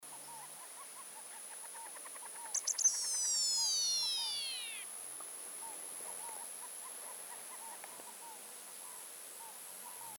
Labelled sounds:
Yellowish Pipit (Anthus lutescens)
- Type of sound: flight call
- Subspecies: parvus
- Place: Finca Campo Alegre, Arauca, Colombia
- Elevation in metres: 120
- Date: 2022-11-07 08:14